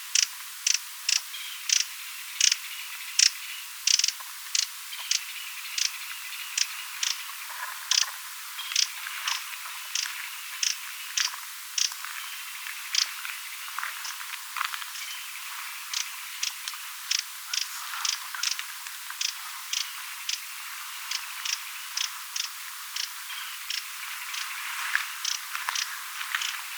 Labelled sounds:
Hume's Bush Warbler (Horornis brunnescens)
- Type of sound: alarm call, call
- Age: adult
- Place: Dirang, India
- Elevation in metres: 2900
- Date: 2024-02-17 09:00